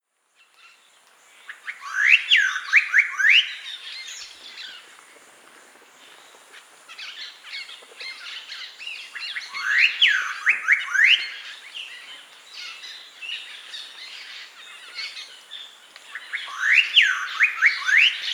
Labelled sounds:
Striated Laughingthrush (Grammatoptila striata)
- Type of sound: song
- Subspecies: vibex
- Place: Pothana, Annapurna (near Dhampus), Kaski, Gandaki Province, Nepal
- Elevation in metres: 2000
- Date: 2023-10-28 08:07